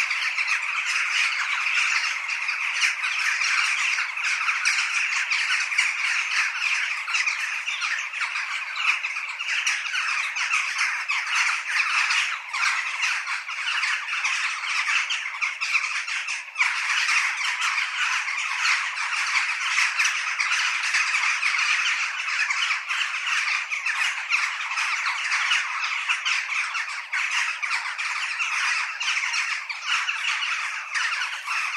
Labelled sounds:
Western Jackdaw (Coloeus monedula)
- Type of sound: call